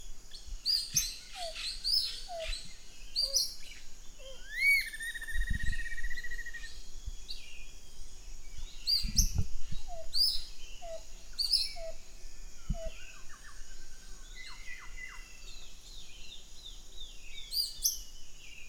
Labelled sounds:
Curve-billed Scythebill (Campylorhamphus procurvoides)
- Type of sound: song
- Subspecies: cardosoi
- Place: Vitória do Xingu, Pará, Brazil
- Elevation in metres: 140
- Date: 2021-11-05 07:00